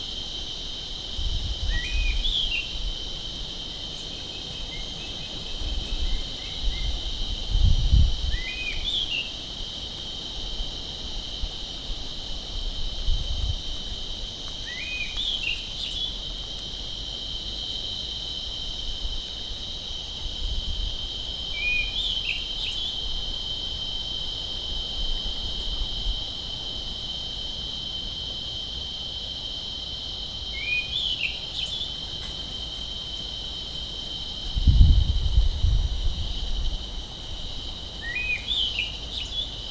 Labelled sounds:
Kurrichane Thrush (Turdus libonyana)
- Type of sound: song